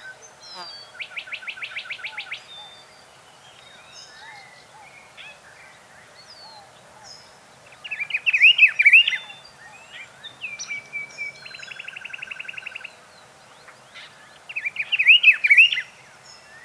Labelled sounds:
Rufous-browed Peppershrike (Cyclarhis gujanensis)
- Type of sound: song